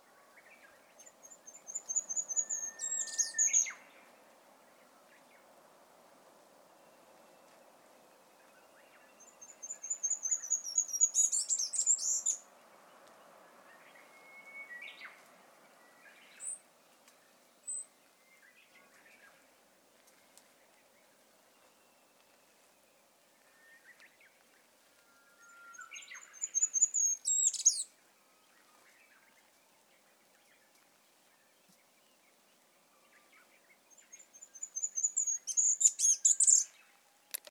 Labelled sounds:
Goldcrest (Regulus regulus)
- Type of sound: song